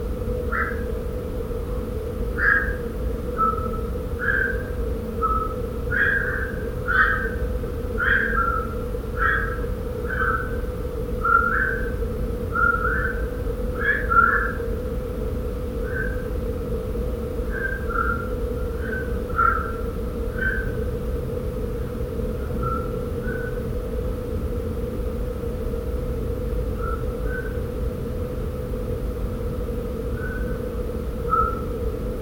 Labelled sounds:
Black-crowned Night Heron (Nycticorax nycticorax)
- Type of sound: call
- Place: El Prat de Llobregat (Barcelona), Catalunya, Spain
- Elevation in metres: 0
- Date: 2019-09-22 04:00